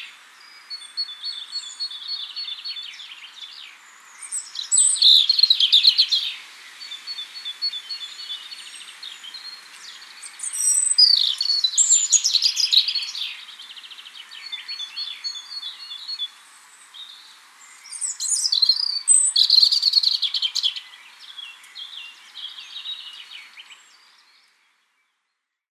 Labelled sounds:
European Robin (Erithacus rubecula)
- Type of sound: song